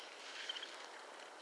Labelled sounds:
Snow Bunting (Plectrophenax nivalis)
- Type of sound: flight call
- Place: Saint-Quentin-en-Tourmont, Somme, Picardy, France
- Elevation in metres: 10
- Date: 2018-12-27 09:00